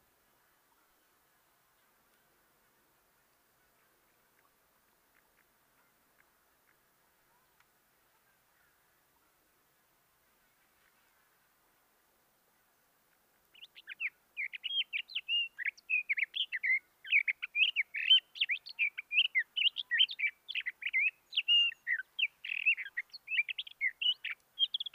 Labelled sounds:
Sage Thrasher (Oreoscoptes montanus)
- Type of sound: song